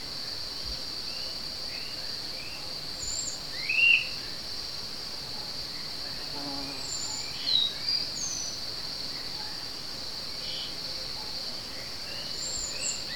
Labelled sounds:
Blue-breasted Blue Flycatcher (Cyornis herioti)
- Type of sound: song